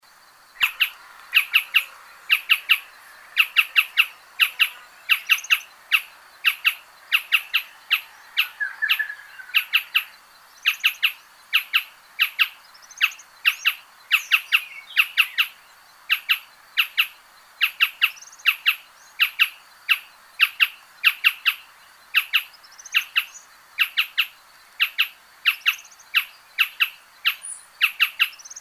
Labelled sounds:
White-crowned Tapaculo (Scytalopus atratus)
- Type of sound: song?
- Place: Afluente, San Martin, Peru
- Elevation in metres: 1400
- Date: 2011-01-02